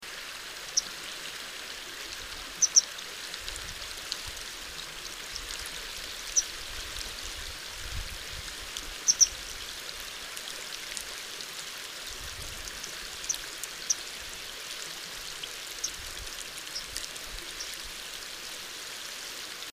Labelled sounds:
Grey Wagtail (Motacilla cinerea)
- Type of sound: call foraging
- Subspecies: cinerea
- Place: Smolnik, Bieszczady Mountains, Poland
- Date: 2011-03-30 15:30